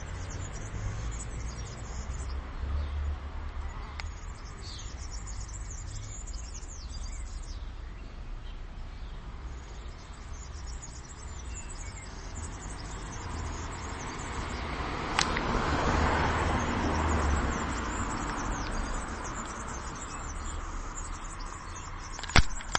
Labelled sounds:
European Serin (Serinus serinus)
- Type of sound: song
- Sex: male
- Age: adult
- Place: Gmina Kęty (near Kęty), Powiat oświęcimski, Małopolskie, Poland
- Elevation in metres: 280
- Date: 2021-05-20 19:40
- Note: singing from TV aerial on a roof of a house